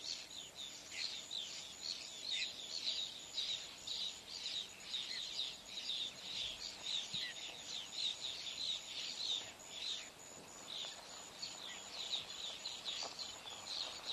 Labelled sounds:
Whiskered Tern (Chlidonias hybrida)